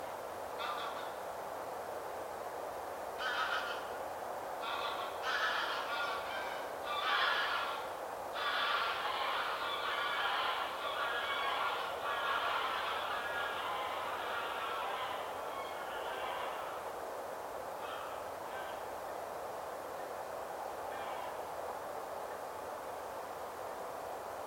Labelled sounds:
Greylag Goose (Anser anser)
- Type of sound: flight call, nocturnal flight call
- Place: Zwijndrecht, Prinsessenpark (default), Zuid-Holland, Netherlands
- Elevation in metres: 0
- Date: 2019-09-10 06:00